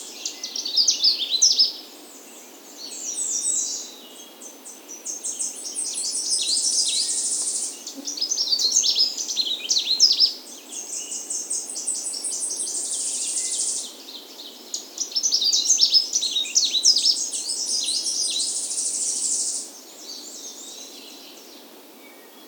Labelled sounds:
Canada Warbler (Cardellina canadensis)
- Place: Savage, Scott County, Minnesota, United States
- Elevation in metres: 280
- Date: 2023-05-21 07:00